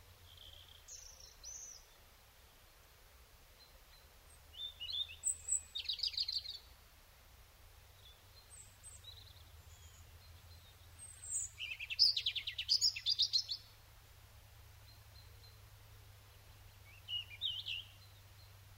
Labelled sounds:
European Robin (Erithacus rubecula)
- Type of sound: song